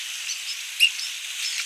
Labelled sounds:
American Oystercatcher (Haematopus palliatus)
- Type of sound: alarm call
- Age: adult
- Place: Isla Patos, Ahome, Sinaloa, Mexico
- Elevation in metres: 20
- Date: 2020-06-01 08:00